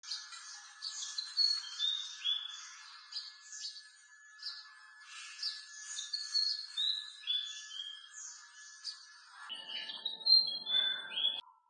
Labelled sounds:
White-spotted Fantail (Rhipidura albogularis)
- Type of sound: call
- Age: adult
- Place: Thane (East), Thane City, Maharashtra, India
- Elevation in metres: 10
- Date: 2021-09-28 07:38
- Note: A regular visitor to this totally urban area, in the midst of the city. Filtering done to remove hisses and background hum